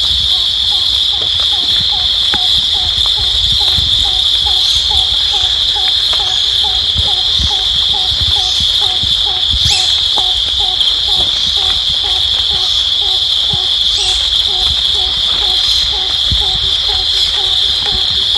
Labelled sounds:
Makira Owl (Athene roseoaxillaris)
- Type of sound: song